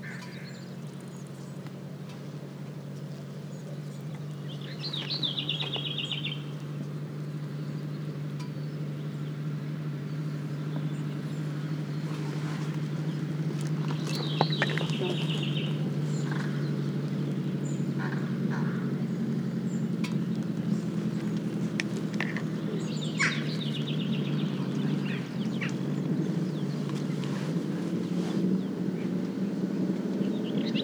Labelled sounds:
Lesser Whitethroat (Curruca curruca)
- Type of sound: song